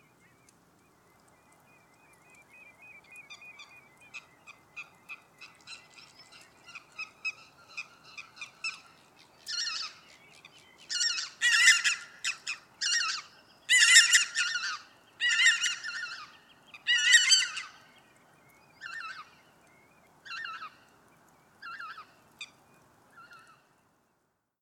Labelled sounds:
Lesser White-fronted Goose (Anser erythropus)
- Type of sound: call